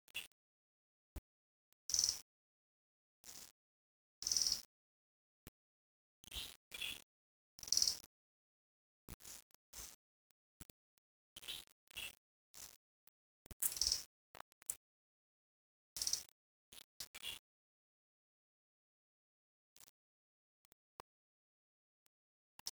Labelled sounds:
Red-breasted Flycatcher (Ficedula parva)
- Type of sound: call